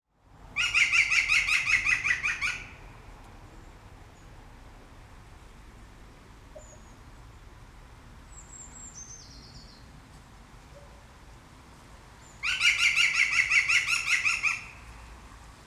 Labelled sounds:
European Green Woodpecker (Picus viridis)
- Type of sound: song
- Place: L'âne qui vole (near Cordes-sur-Ciel), Tarn, Occitanie, France
- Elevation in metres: 180
- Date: 2023-03-05 16:40